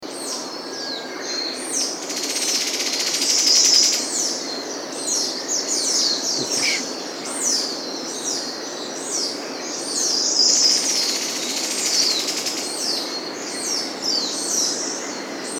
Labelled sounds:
Izu Thrush (Turdus celaenops)
- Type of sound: call
- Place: Miyake-jima, lakeside (2), Japan
- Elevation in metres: 60
- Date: 2013-06-19 08:22
- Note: Probably an alarm call